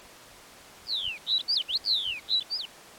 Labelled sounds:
Snow Bunting (Plectrophenax nivalis)
- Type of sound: song
- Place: Raavrejabpe, Stekenjokk, Sweden
- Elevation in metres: 900
- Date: 2018-06-30 16:30